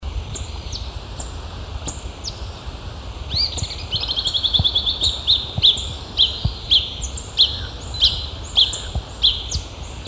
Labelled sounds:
Scarlet-browed Tanager (Heterospingus xanthopygius)
- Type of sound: call
- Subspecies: berliozi
- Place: Esmeraldas: Humedal de Yalare, Ecuador
- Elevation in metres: 35
- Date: 1999-11-06